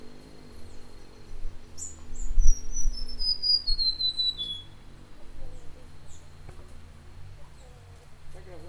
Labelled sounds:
White-rimmed Warbler (Myiothlypis leucoblephara)
- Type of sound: song
- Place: Fragaria, Itamonte, Minas Gerais, Brazil
- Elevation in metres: 1400
- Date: 2015-06-23 08:30